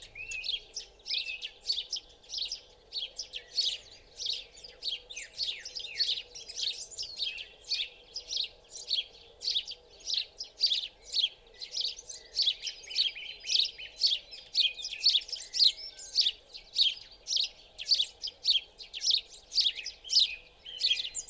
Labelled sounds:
House Sparrow (Passer domesticus)
- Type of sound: call